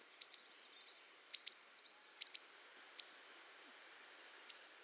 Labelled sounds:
Grey Wagtail (Motacilla cinerea)
- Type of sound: flight call
- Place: Road to Teplie Ozera, Irkutsk Oblast, Russian Federation
- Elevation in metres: 480
- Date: 2019-06-20 05:00